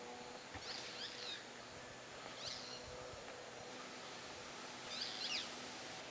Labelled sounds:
Boat-billed Flycatcher (Megarynchus pitangua)
- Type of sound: call
- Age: adult
- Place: Porto Franco, Maranhão Ecopousada Brasil, Brazil
- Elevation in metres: 280
- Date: 2022-12-01 10:19
- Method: in the hand